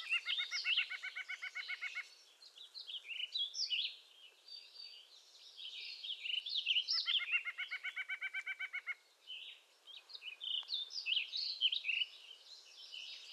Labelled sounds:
Warbling Vireo (Vireo gilvus)
- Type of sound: song